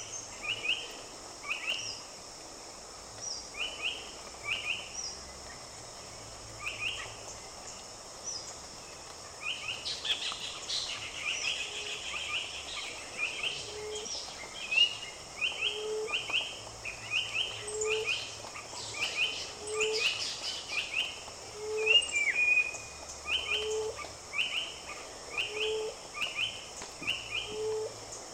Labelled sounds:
Common Emerald Dove (Chalcophaps indica)
- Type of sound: call